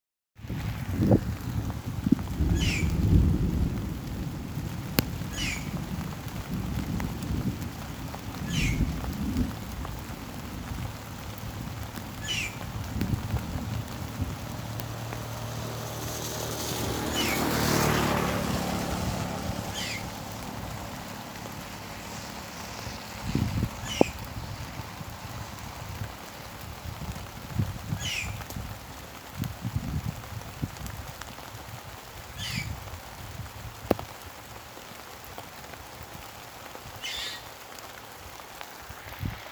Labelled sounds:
Splendid Starling (Lamprotornis splendidus)
- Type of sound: call, , food invitation call
- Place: Missenyi, old kagera sugar, Kagera Region, Tanzania
- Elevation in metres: 1150
- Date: 2020-01-06 10:38